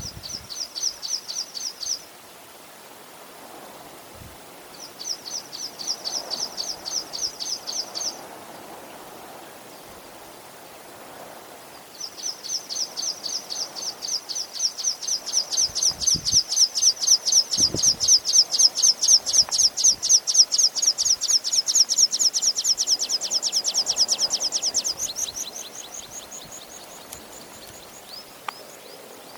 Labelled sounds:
Water Pipit (Anthus spinoletta)
- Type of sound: song